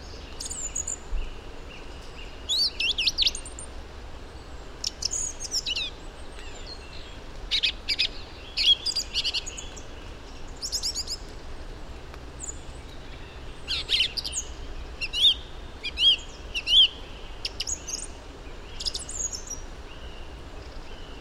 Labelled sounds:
Song Thrush (Turdus philomelos)
- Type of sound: song